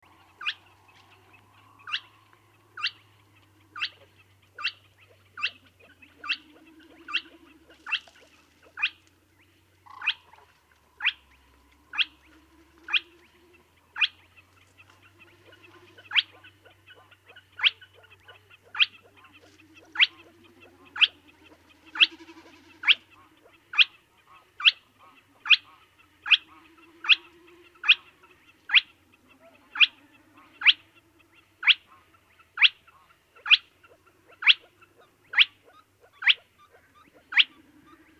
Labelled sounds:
Spotted Crake (Porzana porzana)
- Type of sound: song
- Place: Sweden Ryholm, Västergötland, Sweden
- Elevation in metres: 90
- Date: 2011-04-24 21:44